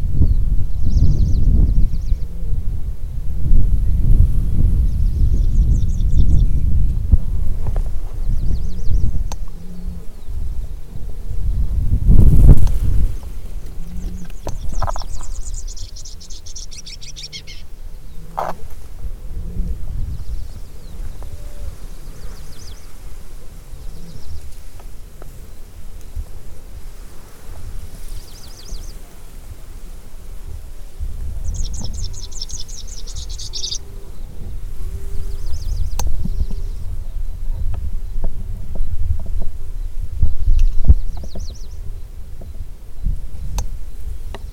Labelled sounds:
Greater Yellow Finch (Sicalis auriventris)
- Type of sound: song